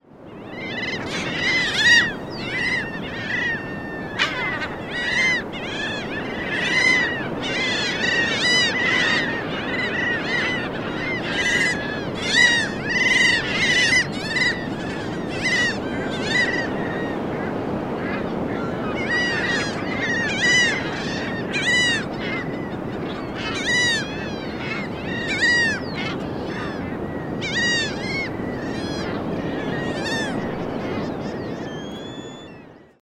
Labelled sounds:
Grey Gull (Leucophaeus modestus)
- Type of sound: call
- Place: Playa Mantagua, Valparaíso, Chile
- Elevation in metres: 10
- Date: 2023-10-09 09:49